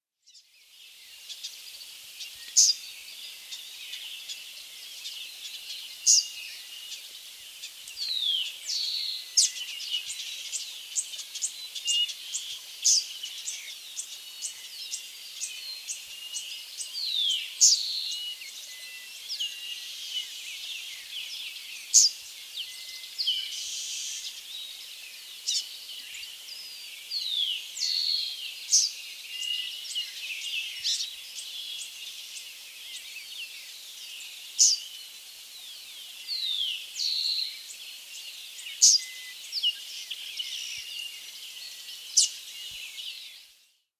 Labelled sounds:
Yellow-bellied Seedeater (Sporophila nigricollis)
- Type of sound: call
- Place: El Limon 2, Cajamarca, Peru
- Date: 2008-01-08 10:30
- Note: ID certainty 100%. (Archiv. tape 527 side A track 160 seq. A)